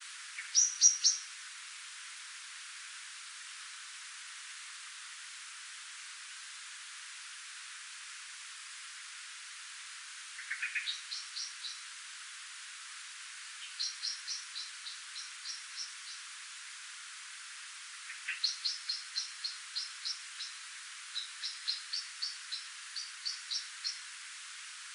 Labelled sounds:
Common Blackbird (Turdus merula)
- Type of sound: alarm call
- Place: Siebentischwald, Augsburg, Bavarian Swabia, Bavaria, Germany
- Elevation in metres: 500
- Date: 2014-12-15 16:00
- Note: in mixed forest -- sound was trapped -- typical last sound of Blackbird at sunset to nightsleep